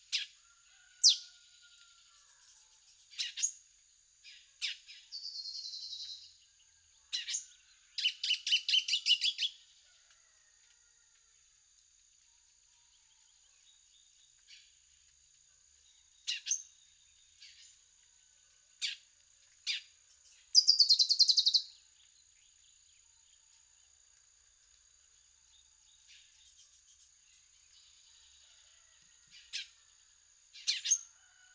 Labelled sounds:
White-throated Towhee (Melozone albicollis)
- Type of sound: song